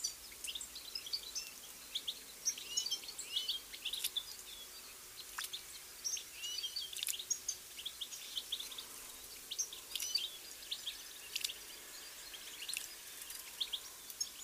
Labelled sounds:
European Goldfinch (Carduelis carduelis)